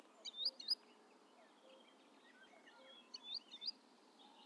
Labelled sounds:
Green Sandpiper (Tringa ochropus)
- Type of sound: call
- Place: Oder-Spree (near Spreenhagen), Brandenburg, Germany
- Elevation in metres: 40
- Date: 2021-06-27 05:38